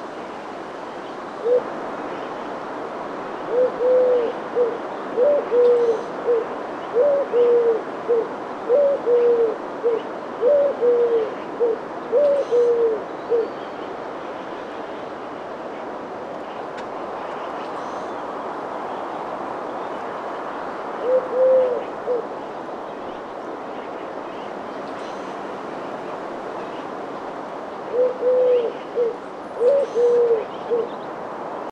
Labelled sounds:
Eurasian Collared Dove (Streptopelia decaocto)
- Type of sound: song